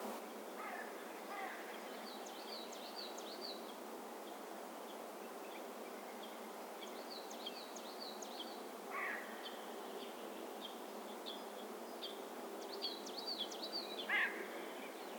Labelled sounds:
Carrion Crow (Corvus corone)
- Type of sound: call
- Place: Siebentischwald, Augsburg, Bavarian Swabia, Bavaria -rewe.tassi 1, Germany
- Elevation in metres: 500
- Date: 2016-03-20 10:00
- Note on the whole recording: in mixed forest -- sound was trapped -- Dendroc. major: antogonistic call